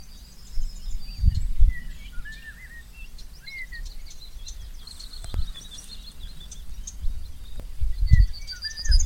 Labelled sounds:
Eurasian Golden Oriole (Oriolus oriolus)
- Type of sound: flight call
- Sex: male
- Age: adult
- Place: Telpost Brobbelbies Zuid (Voorjaar) (near Uden), Landerd, Noord-Brabant, Netherlands
- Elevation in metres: 20
- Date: 2022-05-05 09:37
- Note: Ruisonderdrukking en enigszins versterkt